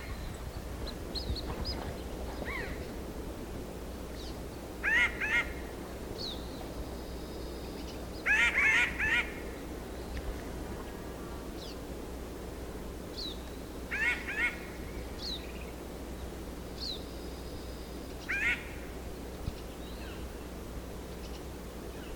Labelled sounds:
Pinyon Jay (Gymnorhinus cyanocephalus)
- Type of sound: call